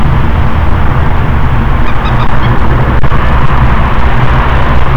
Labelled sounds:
Common Moorhen (Gallinula chloropus)
- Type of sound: nocturnal flight call
- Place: Arrondissement de Tulle (near Tulle), Corrèze, Nouvelle-Aquitaine, France
- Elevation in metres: 320
- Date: 2024-03-03 20:45
- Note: Enregistrement nocturne à 20h45